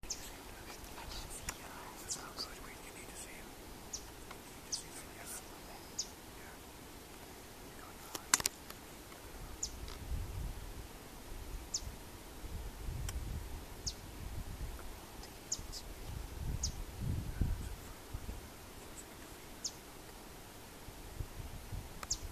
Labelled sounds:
American Yellow Warbler (Setophaga aestiva)
- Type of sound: call
- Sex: female
- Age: juvenile
- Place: County Cork, Ireland
- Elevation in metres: 0
- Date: 2017-08-21 18:30
- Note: Some quiet commentary from Danny Ballard at the start. First-winter female. 5th for Ireland